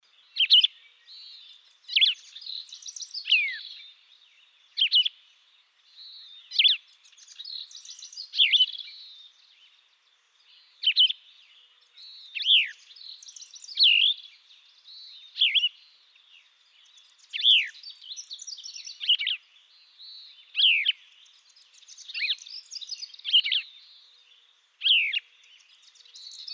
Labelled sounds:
Plumbeous Vireo (Vireo plumbeus)
- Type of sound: song
- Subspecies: plumbeus
- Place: Cave Creek Canyon, Middle Fork, Chiricahua Mountains, Cochise County, Arizona, United States
- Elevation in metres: 1600
- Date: 2015-06-11 05:14
- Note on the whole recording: singing until it took off at the end from a tall, dead conifer